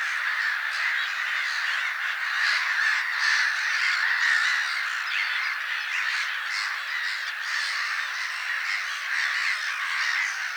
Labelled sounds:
Black-headed Gull (Chroicocephalus ridibundus)
- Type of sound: call